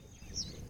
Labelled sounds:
Western Yellow Wagtail (Motacilla flava)
- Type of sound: call
- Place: Kataba1 (near Guirio), Bignona, Région de Ziguinchor, Senegal
- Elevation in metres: 0
- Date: 2023-12-11 10:00
- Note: Pale individual. I heard this call of Motacilla flava at several places near Abene.+6dB